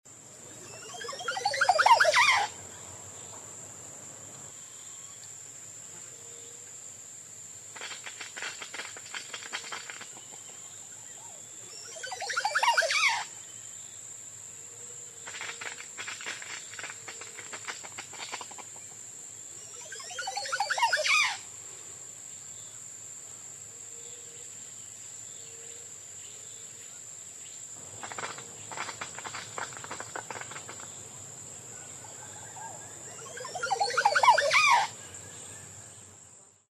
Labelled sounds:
Montezuma Oropendola (Psarocolius montezuma)
- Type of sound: song
- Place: Montibelli, Nicaragua
- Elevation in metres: 550